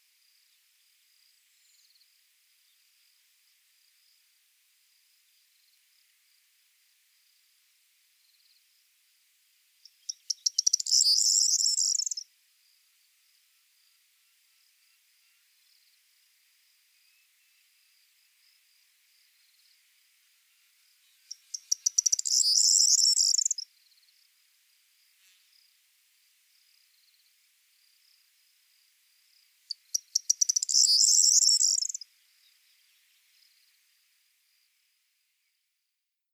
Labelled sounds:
Corn Bunting (Emberiza calandra)
- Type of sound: song